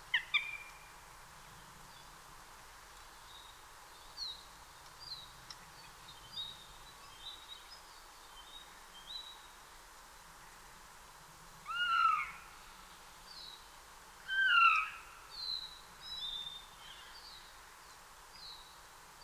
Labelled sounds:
Eurasian Jay (Garrulus glandarius)